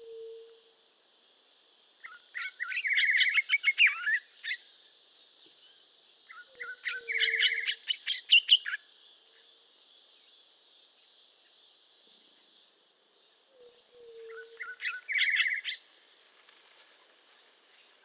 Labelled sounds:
Blue-grey Saltator (Saltator coerulescens)